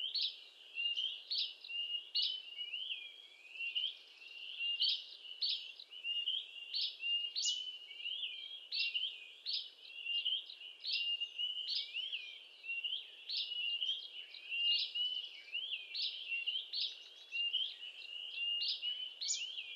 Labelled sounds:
Buff-breasted Flycatcher (Empidonax fulvifrons)
- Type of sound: dawn song